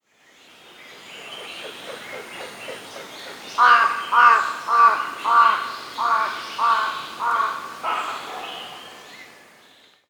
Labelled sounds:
Large-billed Crow (Corvus macrorhynchos)
- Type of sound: flight call
- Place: Khlong Suan, Khlong Saeng Wildlife Sanctuary, Suratthani Province, Thailand
- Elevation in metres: 110
- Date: 2016-04-08 08:30
- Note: Probably the same individual as XC332867